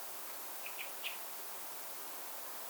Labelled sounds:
Ring Ouzel (Turdus torquatus)
- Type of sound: flight call
- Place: Arnhem, Arnhem, Gelderland, Netherlands
- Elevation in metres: 10
- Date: 2019-09-24 05:01